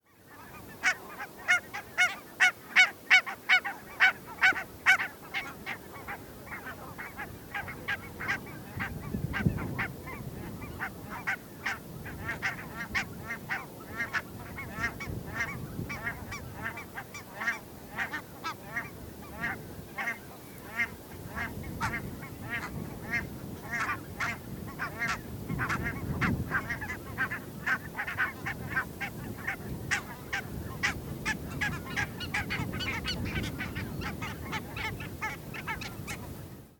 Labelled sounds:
Barnacle Goose (Branta leucopsis)
- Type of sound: call
- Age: adult
- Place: Hjälstaviken, Husby-Sjutolft, Uppland, Sweden
- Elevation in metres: 0
- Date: 2022-04-12 13:30
- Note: A group of 50 out of the 700 or so at the loction, feeding